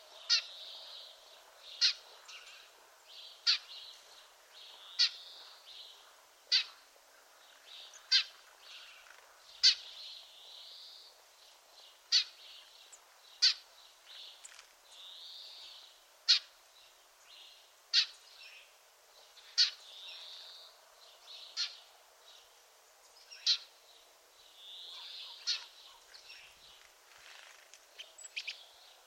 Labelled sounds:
Eurasian Tree Sparrow (Passer montanus)
- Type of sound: call
- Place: Vuontisjärvi, Tunturi-Lappi, Lapland, Finland
- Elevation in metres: 300
- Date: 2014-03-24 06:00
- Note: Originally a mystery bird, thanks to Jens Kirkeby for solving this! Sharp calls from a small "tit", possibly Poecile cinctus or P. montanus in pineforest in Finland